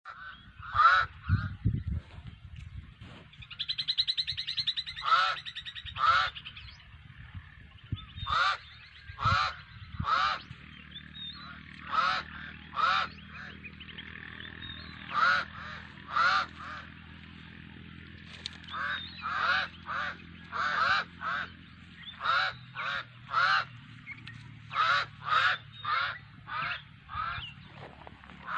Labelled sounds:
Pied Crow (Corvus albus)
- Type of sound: call
- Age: adult
- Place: Oldonyosambu, Arusha, Tanzania
- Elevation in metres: 1800
- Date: 2020-10-18 11:43